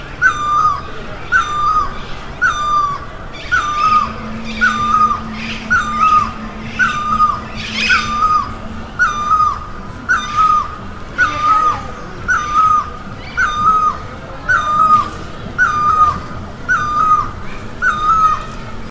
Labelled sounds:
Great Barbet (Psilopogon virens)
- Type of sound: call
- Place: Godawari Botanical Garden, Nepal
- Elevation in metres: 1500
- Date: 2018-04-09 16:00
- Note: The bird is sitting above me in a tree, maybe 6 to 8 meters. I had to ask the lady rake leafs to please stop for a few seconds so I could make the recording. An interesting note from the Godawari Botanical Garden: They are rake and removing the leaves that would have been a good compost nourishing the soil. Worms would thrive and that would means food for the birds. BUT THEY LEAVE THE GARBAGE BEHIND THAT PEOPLE ARE THROWING IN THE PARK